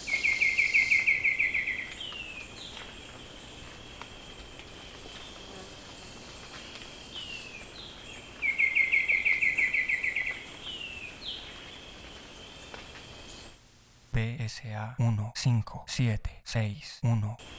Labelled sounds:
Bicolored Antvireo (Dysithamnus occidentalis)
- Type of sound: song